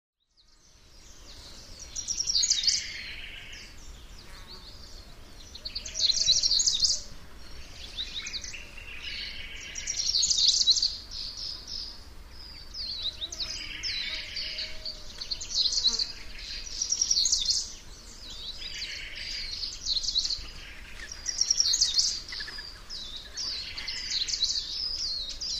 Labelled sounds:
Cinnamon-breasted Bunting (Emberiza tahapisi)
- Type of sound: song
- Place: Ayn Hamran, Dhofar Governorate, Oman
- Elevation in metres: 110
- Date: 2023-01-25 7:00